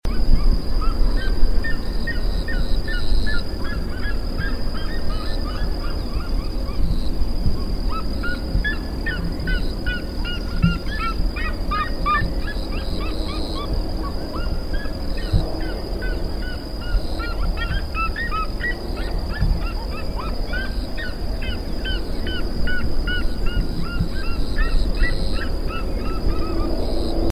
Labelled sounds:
Red-legged Seriema (Cariama cristata)
- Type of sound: duet, song, duet song
- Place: Porto Ferreira, São Paulo, Brazil
- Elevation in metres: 600
- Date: 2010-11-09 07:30